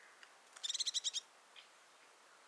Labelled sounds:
European Crested Tit (Lophophanes cristatus)
- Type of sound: call
- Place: Kampinos NP, mazowieckie, Poland
- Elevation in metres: 70
- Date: 2020-07-14 07:15